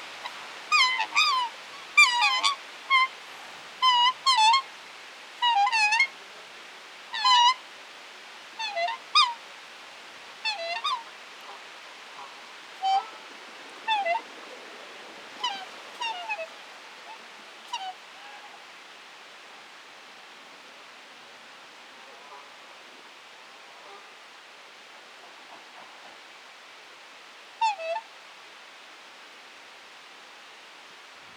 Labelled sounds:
Black Swan (Cygnus atratus)
- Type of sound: call